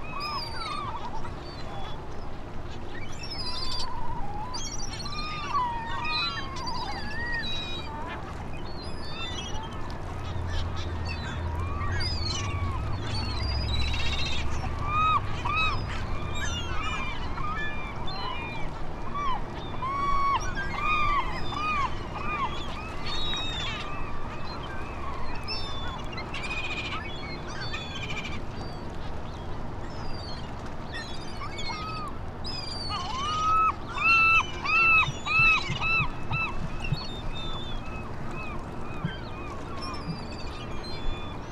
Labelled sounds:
Short-billed Gull (Larus brachyrhynchus)
- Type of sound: call